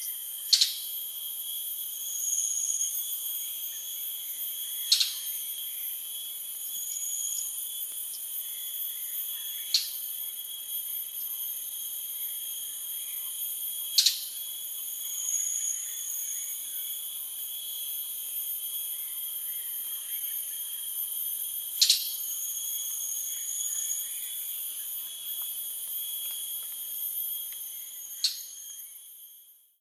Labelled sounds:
Spectacled Spiderhunter (Arachnothera flavigaster)
- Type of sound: call